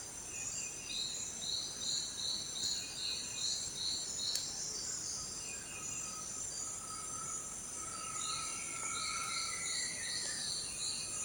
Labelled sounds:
Great Tinamou (Tinamus major)
- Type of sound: song